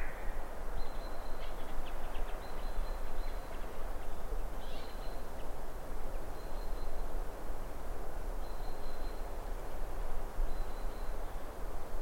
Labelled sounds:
Eurasian Jay (Garrulus glandarius)
- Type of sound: call